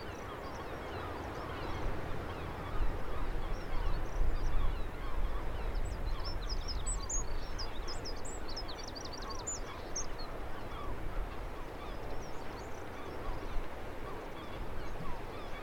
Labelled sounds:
European Herring Gull (Larus argentatus)